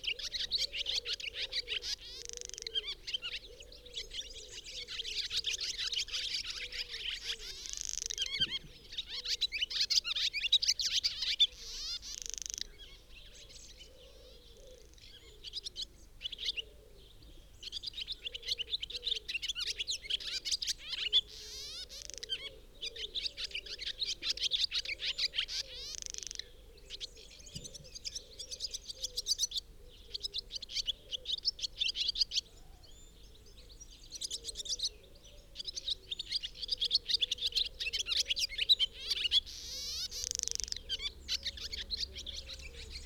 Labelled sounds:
Barn Swallow (Hirundo rustica)